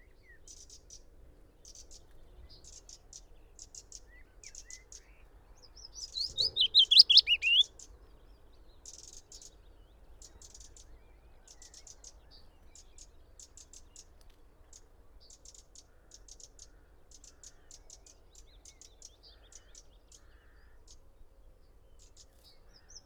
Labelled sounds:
Willow Warbler (Phylloscopus trochilus)
- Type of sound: song